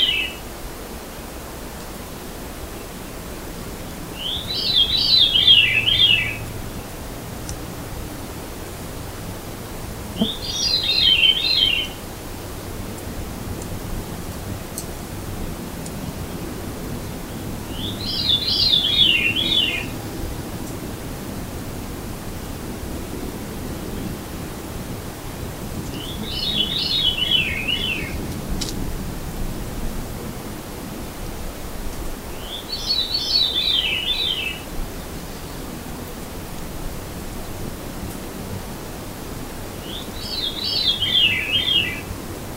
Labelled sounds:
Veery (Catharus fuscescens)
- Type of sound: song